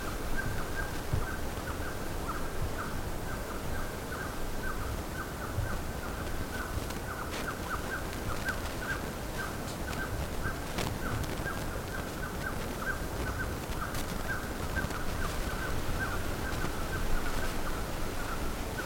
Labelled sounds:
White-throated Toucanet (Aulacorhynchus albivitta)
- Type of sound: song
- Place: SFF Iguaque, Chiquiza, Boyacá, Colombia
- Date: 2006-07-26